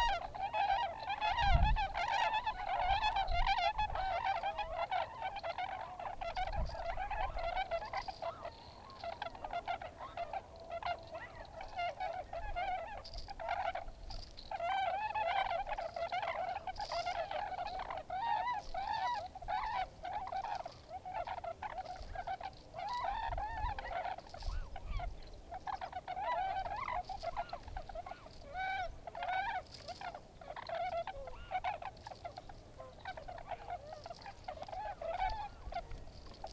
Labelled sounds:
Tundra Swan (Cygnus columbianus)
- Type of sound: call